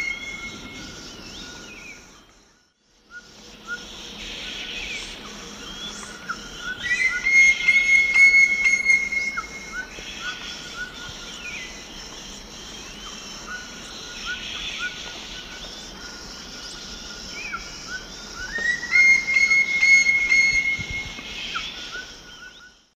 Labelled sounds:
Ringed Woodpecker (Celeus torquatus)
- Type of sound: call